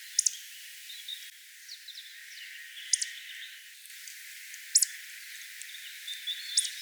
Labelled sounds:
Eurasian Woodcock (Scolopax rusticola)
- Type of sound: song
- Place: Leusden, Leusden, Utrecht, Netherlands
- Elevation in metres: 40
- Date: 2016-05-26 21:36